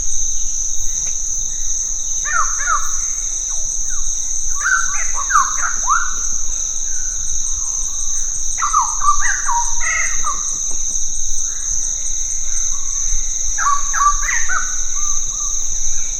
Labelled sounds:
Tagula Butcherbird (Cracticus louisiadensis)
- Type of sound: song
- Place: Sabara Island, Milne Bay Province, Papua New Guinea
- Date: 2013-12-31 04:30
- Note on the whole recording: Sabara is an uplifted coral island with little to no subsistence gardening and good forest cover. Tagula butcherbirds sing during the night, often starting at midnight, and increasing as dawn approaches